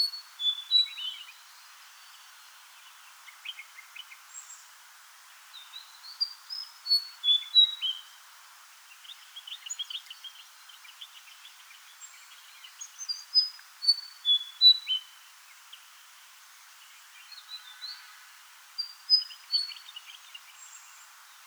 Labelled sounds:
White-throated Fantail (Rhipidura albicollis)
- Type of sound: song